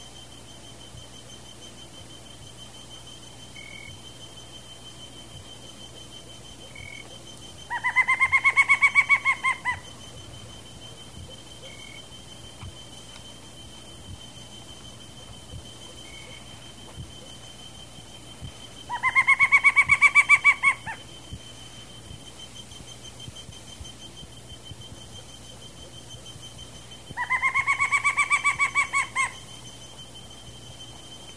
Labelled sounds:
Koepcke's Screech Owl (Megascops koepckeae)
- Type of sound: song